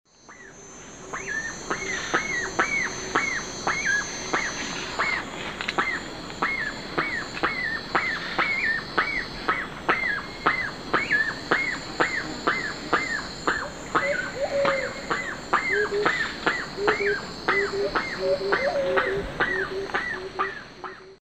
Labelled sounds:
Blue-throated Piping Guan (Pipile cumanensis)
- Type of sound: alarm call
- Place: Sucumbíos: 'La Selva Jungle Lodge', n bank Río Napo, Ecuador
- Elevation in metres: 220